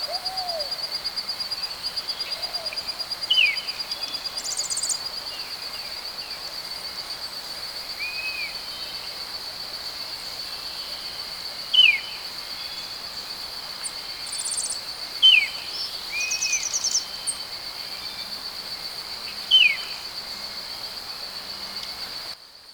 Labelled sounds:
Yellow-faced Grassquit (Tiaris olivaceus)
- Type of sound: song